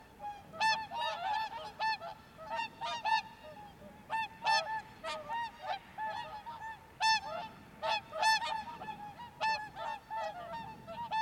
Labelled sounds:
Whooper Swan (Cygnus cygnus)
- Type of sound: call
- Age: adult, juvenile
- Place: Gmina Rydzyna (near Kłoda), leszczyński, Wielkopolskie, Poland
- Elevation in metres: 80
- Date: 2021-12-24 10:12
- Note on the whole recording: Small gravel pit. 144 birds (131 ad. + 13 imm.). Recorder Zoom H1n. No edit